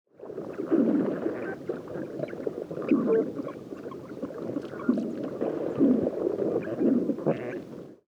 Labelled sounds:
Horned Coot (Fulica cornuta)